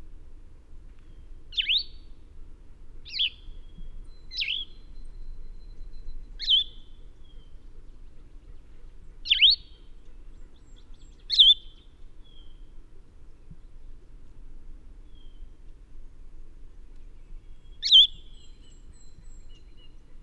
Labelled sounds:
Cassin's Vireo (Vireo cassinii)
- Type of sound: song